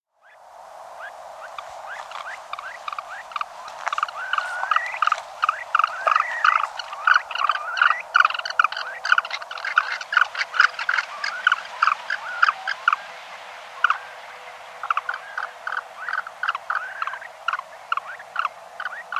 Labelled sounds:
Andean Goose (Chloephaga melanoptera)
- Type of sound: call
- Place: Conococha lake, Ancash, Peru
- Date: 2008-07-27 07:30
- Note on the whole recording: ID certainty 100%. (Archiv. tape 532 side A track 175 seq. A)